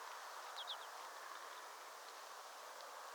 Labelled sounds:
Lesser Redpoll (Acanthis cabaret)
- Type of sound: flight call
- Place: Saint-Léger-en-Yvelines, Yvelines, Île-de-France, France
- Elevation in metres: 130
- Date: 2021-01-24 08:30